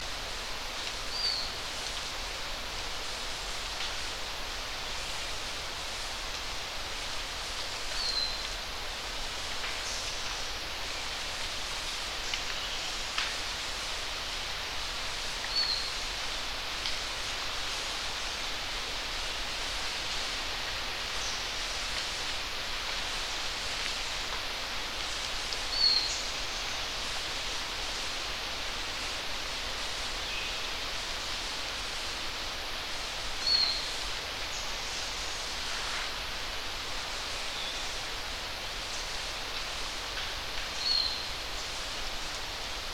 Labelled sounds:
Peruvian Antpitta (Grallaricula peruviana)
- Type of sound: song
- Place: San Isidro lodge, Napo, Ecuador
- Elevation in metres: 1800
- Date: 2006-02-21 16:00